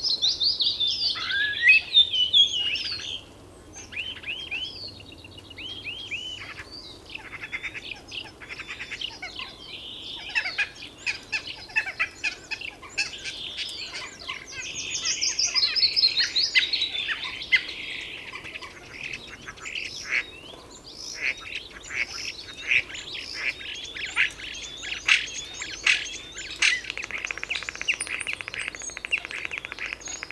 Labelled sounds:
Common Starling (Sturnus vulgaris)